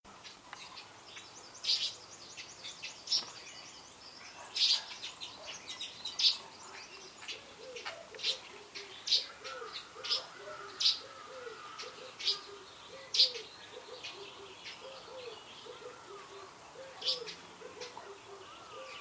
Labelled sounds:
Speckled Mousebird (Colius striatus)
- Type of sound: alarm call
- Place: Grahamstown, Western District, Eastern Cape, South Africa
- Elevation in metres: 600
- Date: 2016-08-16 12:00
- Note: A small flock of these mousebirds seen calling from the top of a tall bush in a suburban garden in response to my presence